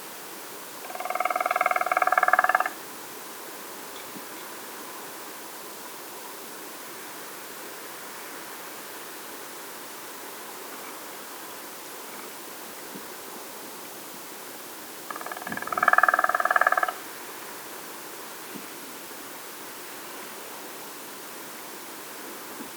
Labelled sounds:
Grey-headed Woodpecker (Picus canus)
- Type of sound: drumming
- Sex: male
- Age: adult
- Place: Greipstad, Tromsø, Troms, Norway
- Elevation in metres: 30
- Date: 2020-04-17 06:00
- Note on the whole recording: Mixpre3 II & Telinga MK2 directed pilons ab 250 meters away. Full gain 32 bit float file and then normalized in Audition and further edit in Audicity